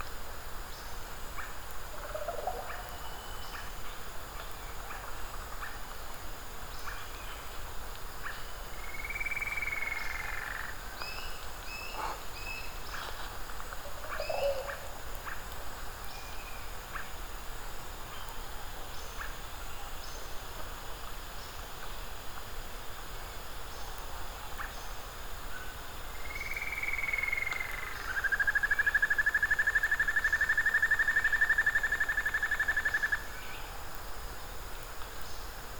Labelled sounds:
White-necked Puffbird (Notharchus hyperrhynchus)